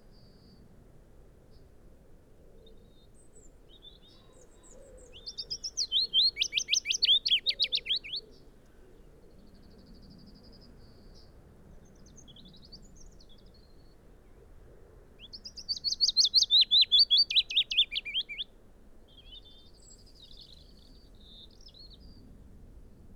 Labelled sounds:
Willow Warbler (Phylloscopus trochilus)
- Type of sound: song